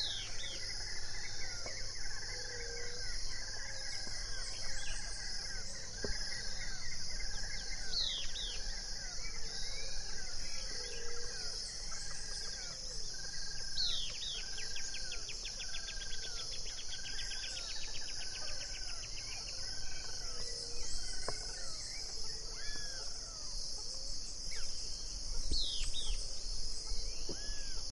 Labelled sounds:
Ash-throated Crake (Mustelirallus albicollis)